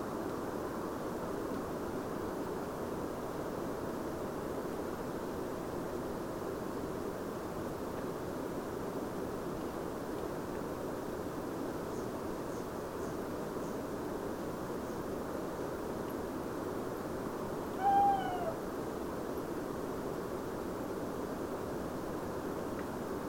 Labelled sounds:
Tawny Owl (Strix aluco)
- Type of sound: song